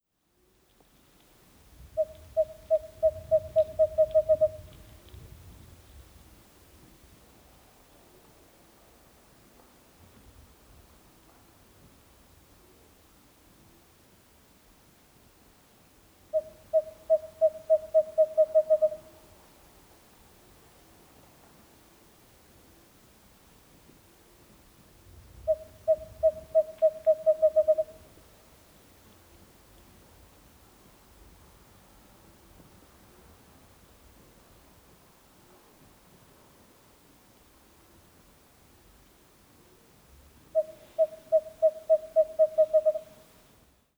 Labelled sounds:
Western Screech Owl (Megascops kennicottii)
- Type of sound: song
- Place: Medano-Zapata Ranch, Colorado, United States
- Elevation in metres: 2400
- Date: 2017-03-19 06:12
- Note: A Western Screech-Owl, a presumed male, at the Zapata Ranch, Colorado